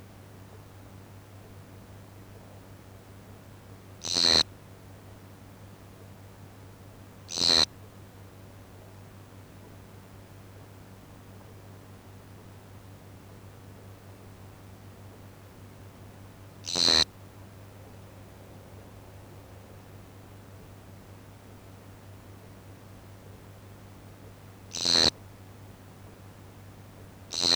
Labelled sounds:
Cyprian Stripe-headed Cricket (Modicogryllus cyprius)
- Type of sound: calling song